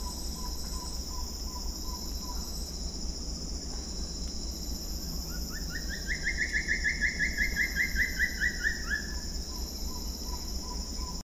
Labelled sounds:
Buff-throated Woodcreeper (Xiphorhynchus guttatus)
- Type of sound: song